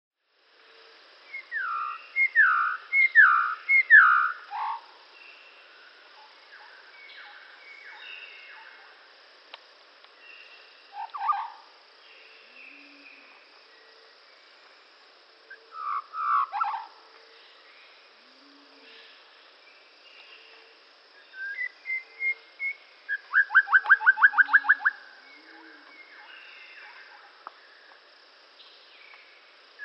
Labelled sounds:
Andaman Shama (Copsychus albiventris)
- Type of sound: song
- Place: Road to Chidya Tapu, South Andaman County, Andaman and Nicobar Islands, India
- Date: 2017-04-21 17:45